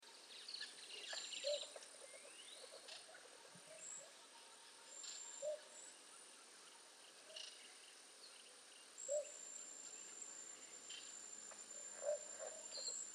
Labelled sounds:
Russet-crowned Motmot (Momotus mexicanus)
- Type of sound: call
- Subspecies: mexicanus
- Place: Copala, Concordia, Sinaloa, Mexico
- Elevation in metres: 500
- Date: 2019-04-18 19:01
- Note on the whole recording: evidently two birds; evening calling